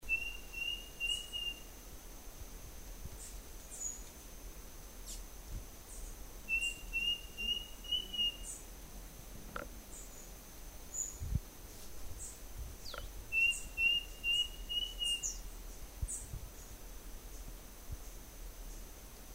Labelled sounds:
Striped Cuckoo (Tapera naevia)
- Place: Camarones. Guajira, Colombia
- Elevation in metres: 50
- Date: 2011-02-21 5:10